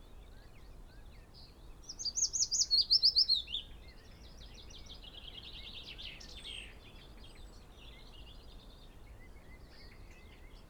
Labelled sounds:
Willow Warbler (Phylloscopus trochilus)
- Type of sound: song